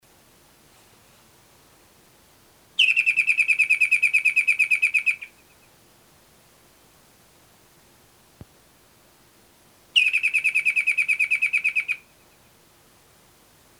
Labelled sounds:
Equatorial Antpitta (Grallaria saturata)
- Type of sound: alarm call
- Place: Zamora-Chinchipe: camp on Ventanilla-Christopher Parson trail, Reserva Tapichalaca, Ecuador
- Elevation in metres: 2420
- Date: 2005-09-04 09:05